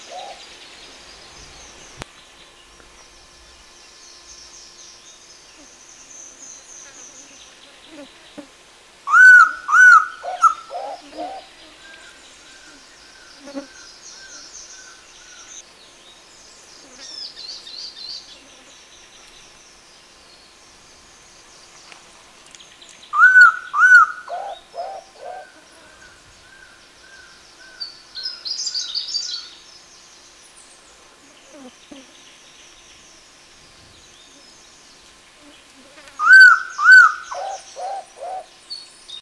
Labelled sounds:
Running Coua (Coua cursor)
- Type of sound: song